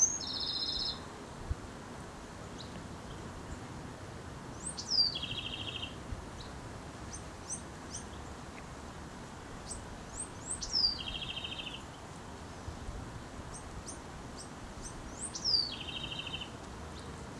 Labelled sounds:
Bewick's Wren (Thryomanes bewickii)
- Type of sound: song